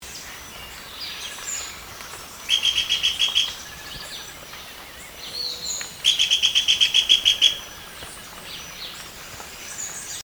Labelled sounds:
Scale-crested Pygmy Tyrant (Lophotriccus pileatus)
- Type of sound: call
- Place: Colibri Trail, Rio Ayampe Reserve, Manabí Province, Ecuador
- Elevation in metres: 30
- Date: 2017-12-19 07:00
- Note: From mid story of tropical dry forest, about 20ft away